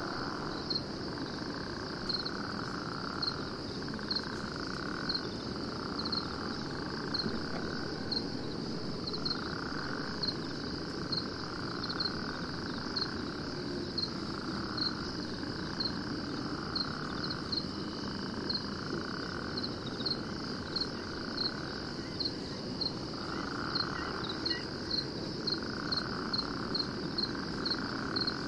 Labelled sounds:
Lichtenstein's Sandgrouse (Pterocles lichtensteinii)